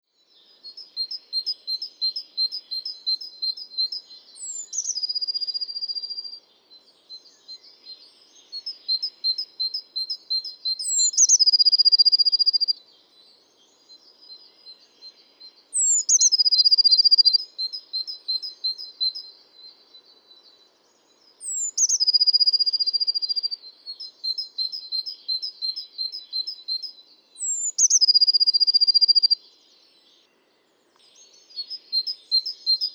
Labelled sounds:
Great Tit (Parus major)
- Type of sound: song
- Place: Källedalen, Fröstorp, Tibro, Västergötland, Sweden
- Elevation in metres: 140
- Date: 2018-05-05 04:26